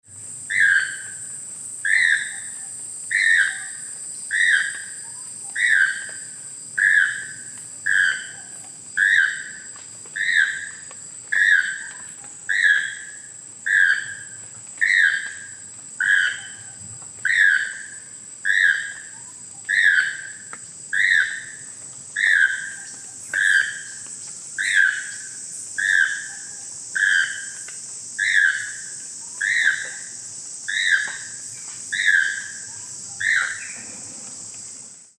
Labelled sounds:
Choco Toucan (Ramphastos brevis)
- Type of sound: song
- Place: El Valle-Utría National Park Trail, Colombia
- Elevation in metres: 30
- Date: 2017-01-29 09:07
- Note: Last part of a relatively short song (48 seconds). Habitat: secondary forest